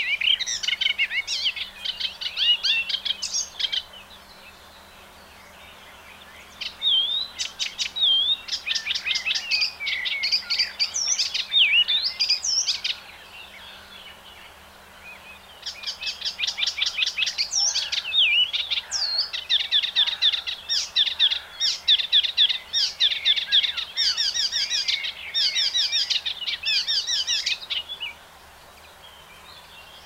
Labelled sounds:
Icterine Warbler (Hippolais icterina)
- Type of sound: song